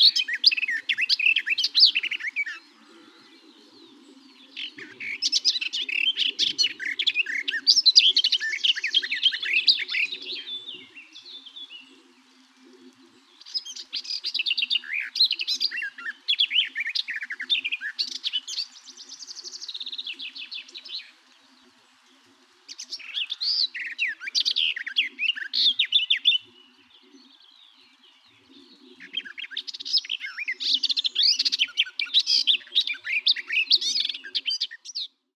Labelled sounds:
Garden Warbler (Sylvia borin)
- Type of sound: song